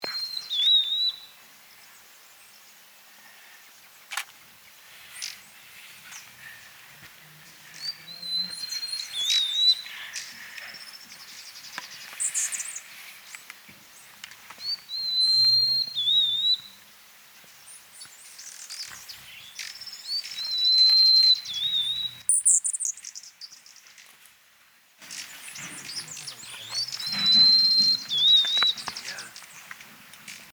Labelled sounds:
Buff-breasted Mountain Tanager (Dubusia taeniata)
- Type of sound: song
- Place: Los Robles La Paz, Cesar, Colombia
- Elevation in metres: 2700
- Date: 2019-10-26 05:30